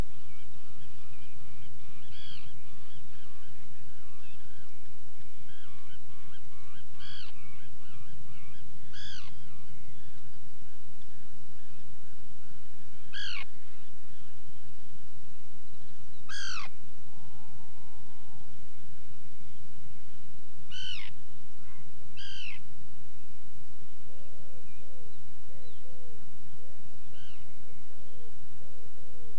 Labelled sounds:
Common Tern (Sterna hirundo)
- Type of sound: flight call
- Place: Carne, Wexford, County Wexford, Ireland
- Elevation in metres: 0
- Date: 2022-07-21 07:30